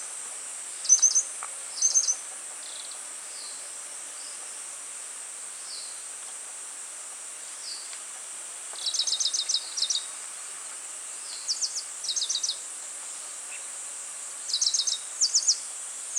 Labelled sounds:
Fire-capped Tit (Cephalopyrus flammiceps)